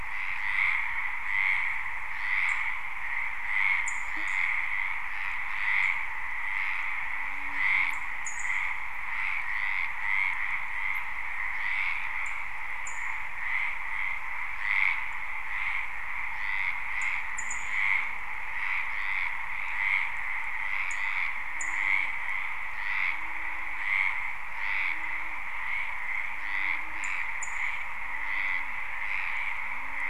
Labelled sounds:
Song Thrush (Turdus philomelos)
- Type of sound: nocturnal flight call
- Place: Arrondissement d'Arles (near Arles), Bouches-du-Rhone, Provence-Alpes-Côte d'Azur, France
- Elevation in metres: 0
- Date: 2024-04-02 21:00